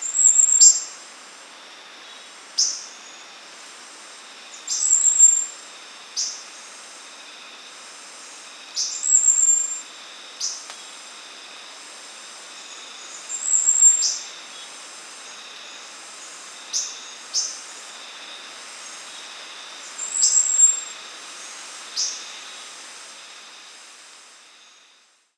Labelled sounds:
Sulawesi Bush Warbler (Locustella castanea)